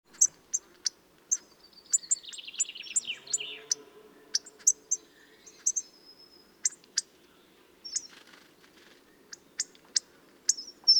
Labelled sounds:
Hawfinch (Coccothraustes coccothraustes)
- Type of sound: call, song
- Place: Stora Valsjön, Unden, Västergötland, Sweden
- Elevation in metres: 180
- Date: 2014-03-29 13:22